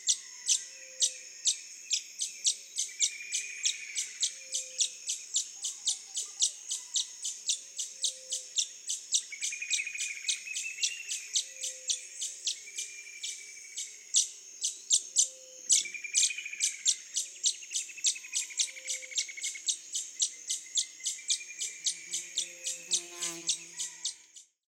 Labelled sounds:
Long-tailed Hermit (Phaethornis superciliosus)